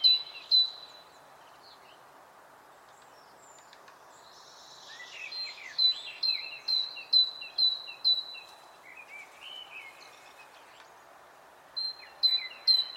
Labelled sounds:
Great Tit (Parus major)